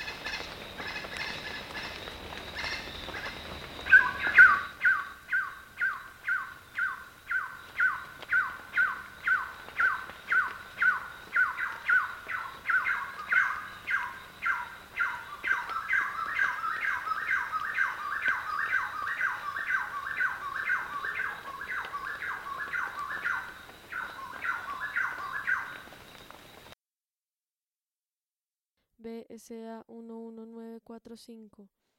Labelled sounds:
Chestnut Wood Quail (Odontophorus hyperythrus)
- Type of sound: song